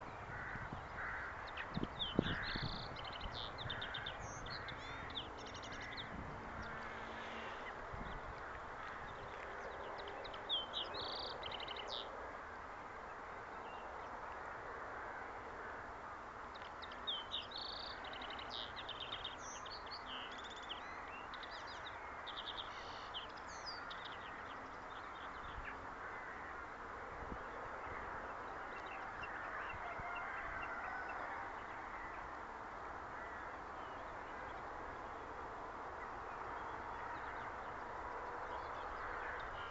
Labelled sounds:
Common Linnet (Linaria cannabina)
- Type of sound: song
- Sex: male
- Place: Cheboksarskiy rayon, Chuvashia, Russian Federation
- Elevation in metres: 80
- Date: 2013-05-22 12:00